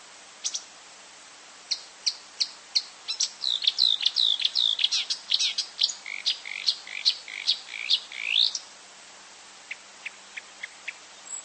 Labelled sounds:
Marsh Warbler (Acrocephalus palustris)
- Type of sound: song